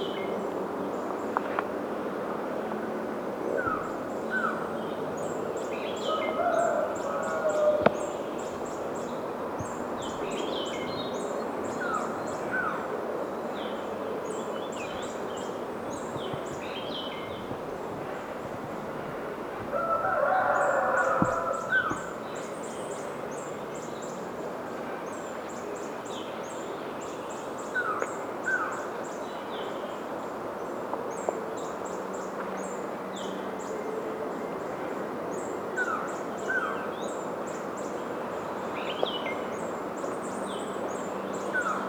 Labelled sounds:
Collared Trogon (Trogon collaris)
- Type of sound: song